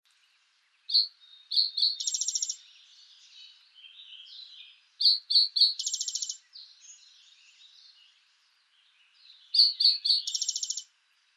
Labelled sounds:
Spotted Towhee (Pipilo maculatus)
- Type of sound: song
- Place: Kingston Canyon, Toiyabe Range, Nevada, United States
- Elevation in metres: 2100
- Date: 2018-06-07 05:02